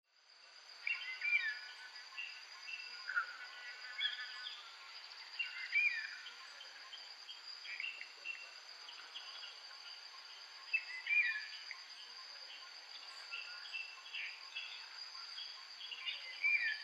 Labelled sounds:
Waller's Starling (Onychognathus walleri)
- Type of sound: call, song
- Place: Mubwindi trail, Ruhija, Bwindi Impenetrable Forest, Uganda
- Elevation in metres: 2200
- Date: 2015-02-27 11:52